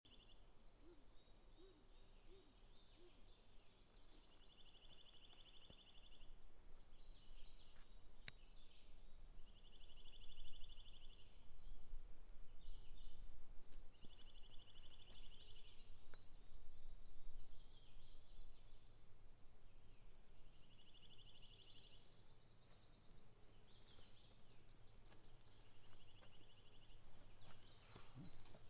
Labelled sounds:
Chinese Nuthatch (Sitta villosa)
- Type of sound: song
- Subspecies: bangsi
- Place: Below Long Lake, Jiuzhaigou National Park, Sichuan, China
- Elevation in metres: 3000
- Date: 2016-05-29 10:30